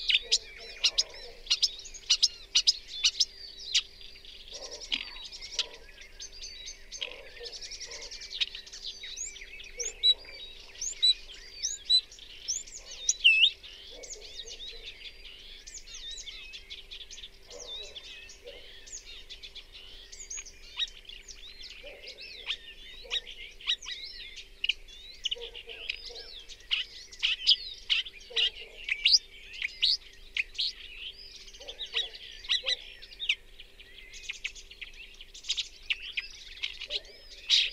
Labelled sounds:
Marsh Warbler (Acrocephalus palustris)
- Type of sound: song